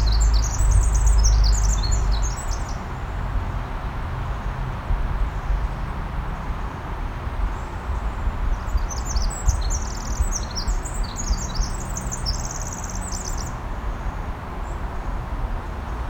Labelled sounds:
Pacific Wren (Troglodytes pacificus)
- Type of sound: song